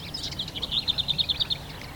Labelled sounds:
Lesser Whitethroat (Curruca curruca)
- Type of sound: song
- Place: Kalmthout, Antwerpen, Vlaanderen, Belgium
- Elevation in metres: 20
- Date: 2018-04-20 00:00